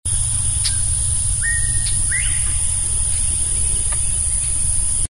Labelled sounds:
Northern Bobwhite (Colinus virginianus)
- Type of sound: call
- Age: adult
- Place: Grady, Montgomery County, Alabama, United States
- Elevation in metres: 130
- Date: 2017-07-11 19:07
- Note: Normalized. Bird observed from road on edge of pasture area